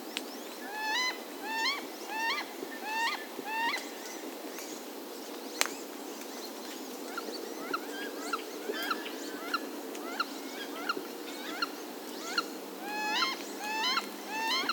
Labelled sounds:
Wood Duck (Aix sponsa)
- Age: adult
- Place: Lakeview Rd pond, United States
- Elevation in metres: 260
- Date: 2023-10-26 10:00